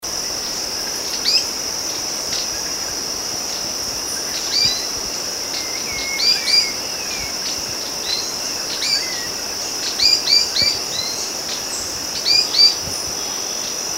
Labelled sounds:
Azara's Spinetail (Synallaxis azarae)
- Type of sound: call, song
- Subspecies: superciliosa
- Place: Calilegua National Park, Jujuy, Argentina
- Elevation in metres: 300
- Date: 2009-03-11
- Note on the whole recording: Two birds. Sometimes considered a full species as Buff-browed Spinetail